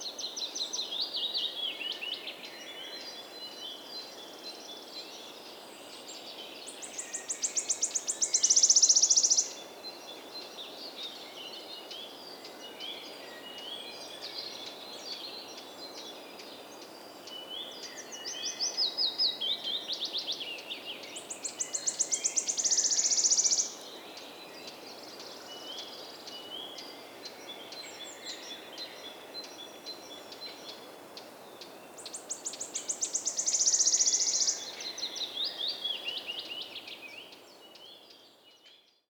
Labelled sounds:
Wood Warbler (Phylloscopus sibilatrix)
- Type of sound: song